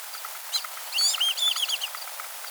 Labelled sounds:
Black-bellied Whistling Duck (Dendrocygna autumnalis)
- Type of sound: call
- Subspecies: fulgens
- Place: Privanzas Los Mochis Ahome, Sinaloa, Mexico
- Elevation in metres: 10
- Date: 2019-08-05 09:00
- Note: grabado con celular moto g5 y RecforgeII